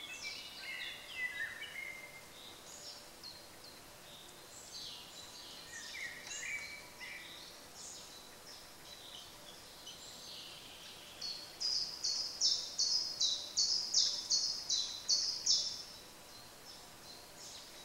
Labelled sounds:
Black Woodpecker (Dryocopus martius)